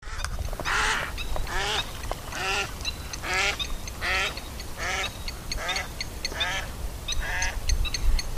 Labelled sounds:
Yellow-billed Duck (Anas undulata)
- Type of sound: alarm call
- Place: Langvlei, Wilderness, S Cape, South Africa
- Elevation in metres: 1
- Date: 2011-05-22